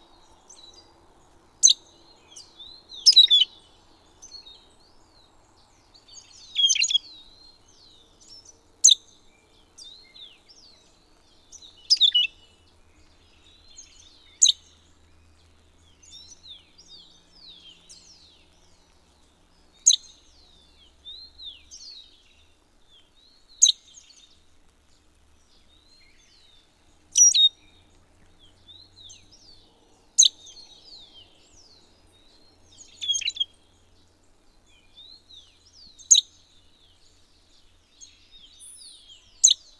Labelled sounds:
Large-footed Finch (Pezopetes capitalis)
- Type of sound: song